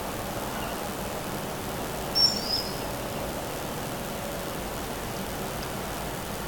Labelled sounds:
Common Sandpiper (Actitis hypoleucos)
- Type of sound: nocturnal flight call
- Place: Great Britain (near Highbridge), Somerset, England, United Kingdom
- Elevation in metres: 10
- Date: 2022-08-16 03:54
- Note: Cloudy night with rumbles of thunder